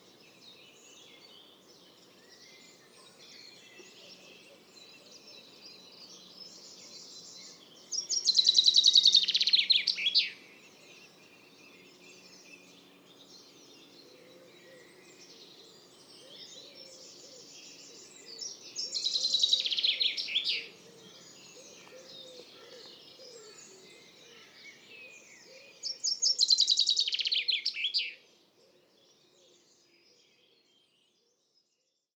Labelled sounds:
Common Chaffinch (Fringilla coelebs)
- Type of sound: song